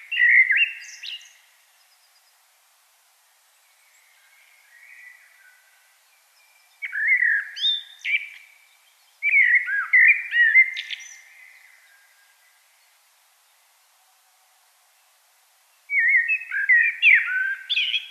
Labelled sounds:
Common Blackbird (Turdus merula)
- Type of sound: song